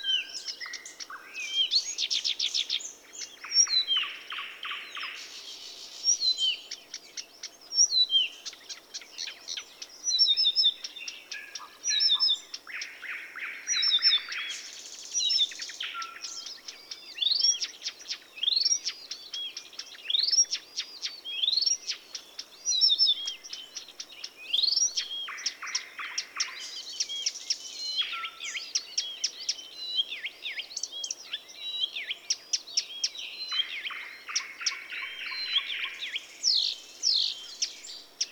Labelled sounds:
Blyth's Reed Warbler (Acrocephalus dumetorum)